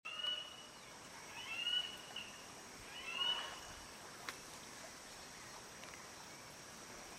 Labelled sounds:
Blackish Rail (Pardirallus nigricans)
- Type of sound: song
- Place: Atibaia, São Paulo, Brazil
- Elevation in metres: 800
- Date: 2012-09-10 07:30